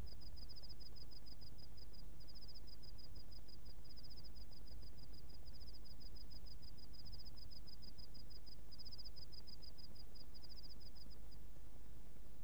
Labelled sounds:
Oceanic field cricket (Teleogryllus oceanicus)
- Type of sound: calling song
- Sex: male
- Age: adult
- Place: Hawaii, Big Island, Hilo University Camp, United States
- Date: 1993-08-04
- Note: Filename: 0682tele.wav; light: dark; tape no.: SO5/93; filter: cut below 500 Hz; kein direkter Beleg